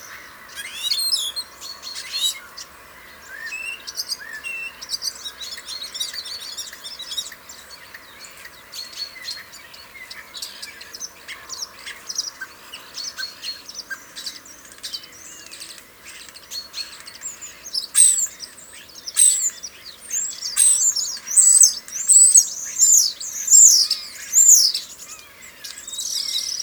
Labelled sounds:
Common Starling (Sturnus vulgaris)
- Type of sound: call, song
- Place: Villepreux, Yvelines, Île-de-France, France
- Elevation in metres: 80
- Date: 2020-03-18 06:30